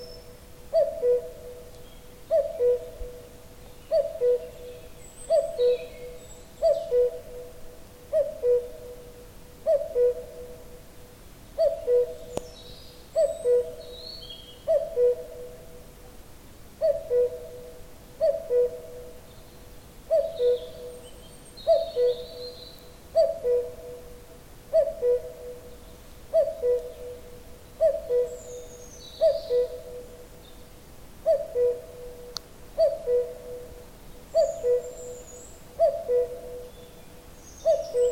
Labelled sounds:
Common Cuckoo (Cuculus canorus)
- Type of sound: song